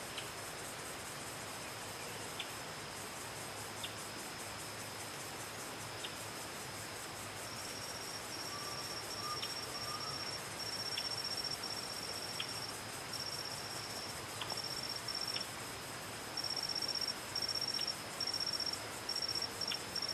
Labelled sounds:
Rusty-fronted Tody-Flycatcher (Poecilotriccus latirostris)
- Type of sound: call
- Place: Taquaral de Goiás, Taquaral de Goiás, Goiás, Brazil
- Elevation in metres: 750
- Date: 2023-03-09 17:11
- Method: in the hand